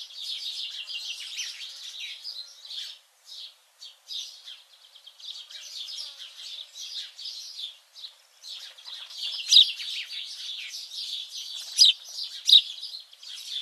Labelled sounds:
House Sparrow (Passer domesticus)